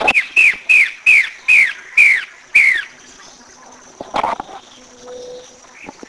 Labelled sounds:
Straight-billed Woodcreeper (Dendroplex picus)
- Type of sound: song
- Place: Llanos - Hato El Cedral, Venezuela
- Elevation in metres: 50